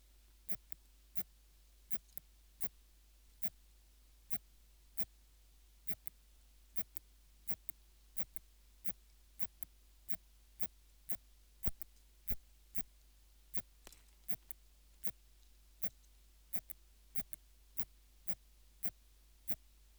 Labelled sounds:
Sickle-bearing Bush-cricket (Phaneroptera falcata)